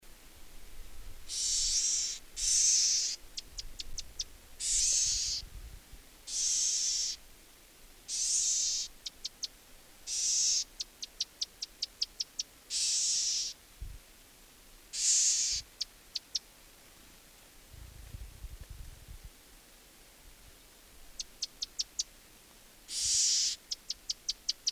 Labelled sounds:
Black-tailed Gnatcatcher (Polioptila melanura)
- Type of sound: call
- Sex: male
- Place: Mile Wide Road, Pima County, Arizona, United States
- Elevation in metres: 650
- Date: 2014-02-03 11:20
- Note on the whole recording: Hiss and chip calls given by nonbreeding-plumaged male foraging in mesquite and creosote. Same individual as XC165902